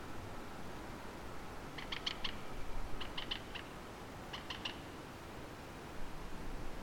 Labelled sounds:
Common Moorhen (Gallinula chloropus)
- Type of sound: nocturnal flight call
- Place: Great Britain (near London), Greater London, England, United Kingdom
- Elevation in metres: 70
- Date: 2021-03-17 22:30